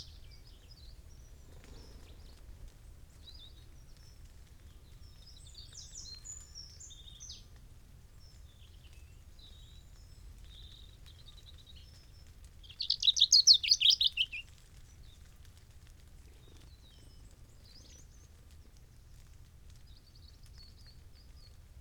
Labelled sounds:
European Robin (Erithacus rubecula)
- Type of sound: song